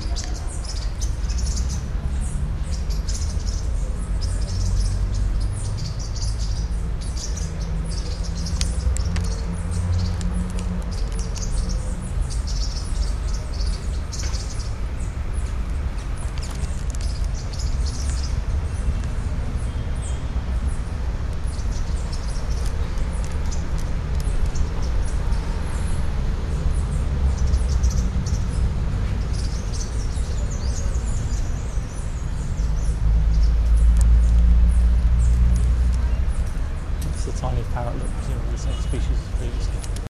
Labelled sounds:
Pacific Parrotlet (Forpus coelestis)
- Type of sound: call